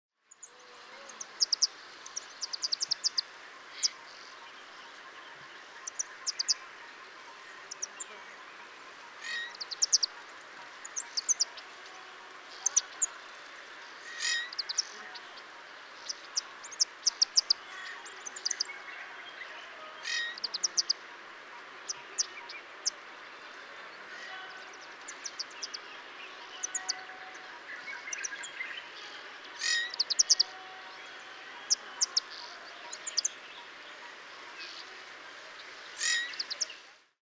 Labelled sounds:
Marsh Widowbird (Euplectes hartlaubi)
- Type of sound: call
- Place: Nyachisala Forest, Kakoma, Mwinilunga, Northwestern Province, Zambia
- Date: 2019-09-18 11:30